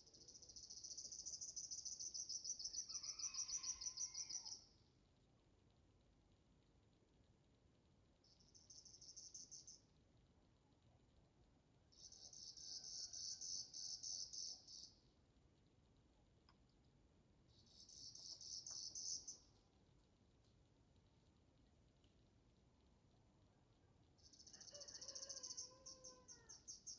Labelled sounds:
Cyprus Wheatear (Oenanthe cypriaca)
- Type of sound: song